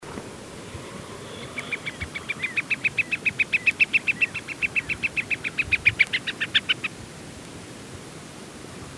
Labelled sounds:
Jameson's Snipe (Gallinago jamesoni)
- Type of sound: call
- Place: Cotopaxi: Lagunas de Anteojos, Ecuador
- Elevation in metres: 4000
- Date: 1991-01-07 5:00